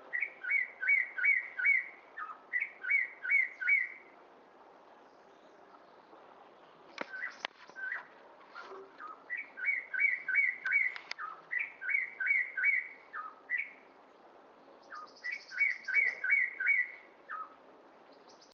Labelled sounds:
Rüppell's Robin-Chat (Cossypha semirufa)
- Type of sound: song